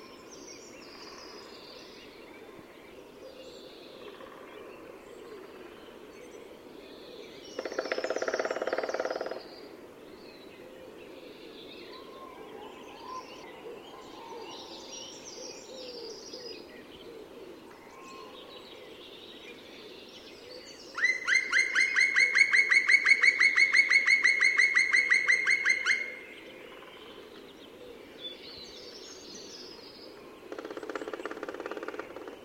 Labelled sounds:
Black Woodpecker (Dryocopus martius)